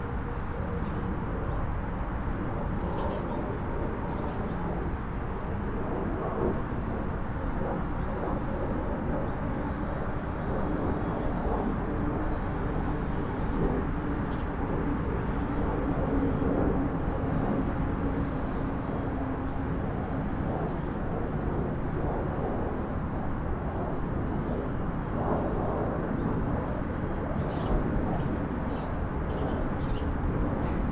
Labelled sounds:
Anaxipha exigua
- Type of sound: calling song